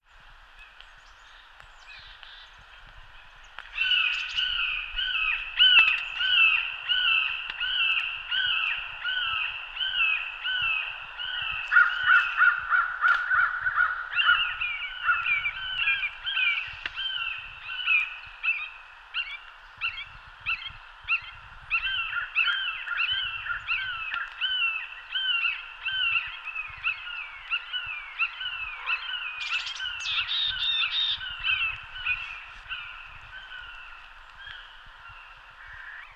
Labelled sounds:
Red-shouldered Hawk (Buteo lineatus)
- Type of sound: call
- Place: Cuyamaca State Park, CA, United States
- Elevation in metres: 1000
- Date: 2007-02-20 10:30
- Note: ID certainty 100%. (Archiv. tape 500 side A track 486 seq. A)